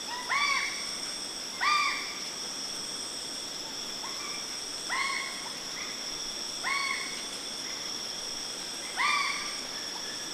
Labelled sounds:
Grey Crow (Corvus tristis)